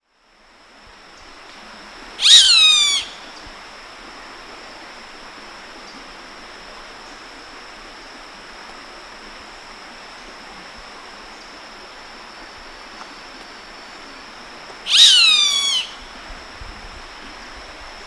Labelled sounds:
Roadside Hawk (Rupornis magnirostris)
- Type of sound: call
- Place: Chan Chich Lodge, Belize
- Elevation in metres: 140
- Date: 2014-12-26 07:03
- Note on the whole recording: Calls given while perched